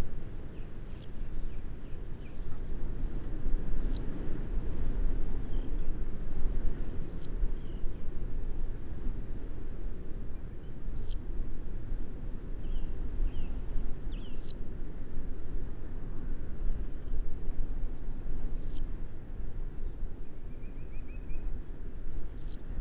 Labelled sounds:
Great Tit (Parus major)
- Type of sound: call